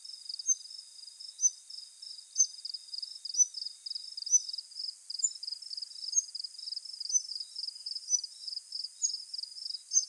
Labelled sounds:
Blue-throated Mountaingem (Lampornis clemenciae)
- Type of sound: song